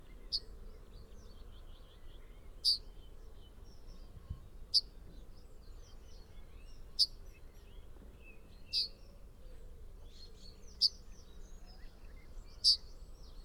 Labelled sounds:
Yellowhammer (Emberiza citrinella)
- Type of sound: call
- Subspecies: citrinella
- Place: Ryedale District, (near West Heslerton), North Yorkshire, England, United Kingdom
- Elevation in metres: 170
- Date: 2019-03-19 06:51